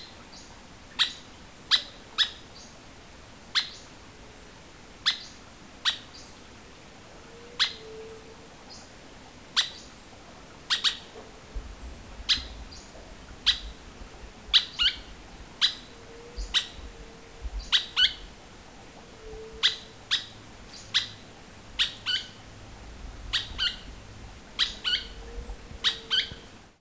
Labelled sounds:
White-eyed Foliage-gleaner (Automolus leucophthalmus)
- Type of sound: call